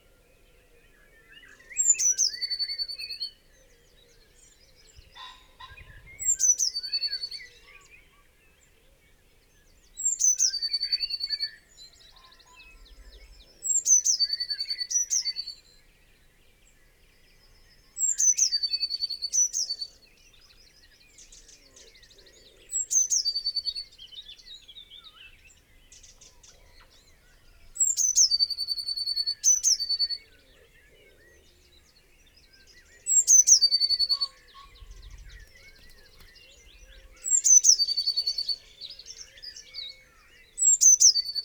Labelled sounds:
Eurasian Blue Tit (Cyanistes caeruleus)
- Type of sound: call
- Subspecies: obscurus
- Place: Ryedale District (near West Lutton), North Yorkshire, England, United Kingdom
- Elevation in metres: 100
- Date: 2019-04-21 05:11